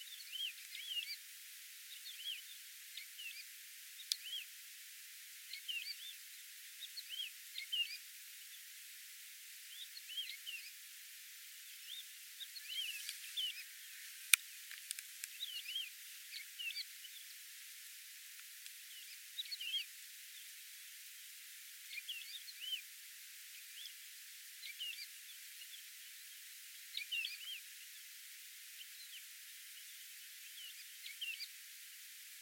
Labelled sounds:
Woodlark (Lullula arborea)